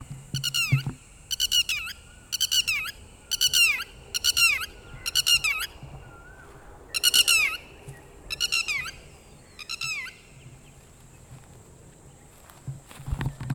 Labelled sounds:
Red-wattled Lapwing (Vanellus indicus)
- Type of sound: alarm call, flight call
- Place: Singinawa Jungle Lodge, outskirts of Kanha Tiger Reserve, near Baihar, Balaghat, Madhya Pradesh, India
- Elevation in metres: 550
- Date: 2017-05-06 06:30
- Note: The lapwing took flight as I approached. The call was an alarm raised up on my arrival. The lapwing took one full circle over my head and landed close to where it had taken the flight from. (Unedited file.)